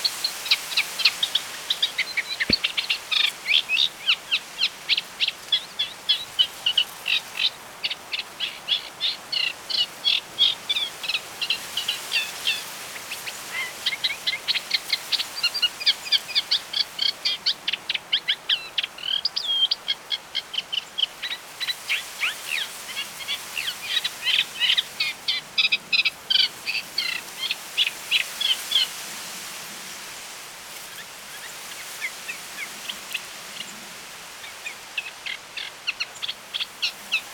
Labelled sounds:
Eurasian Reed Warbler (Acrocephalus scirpaceus)
- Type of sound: song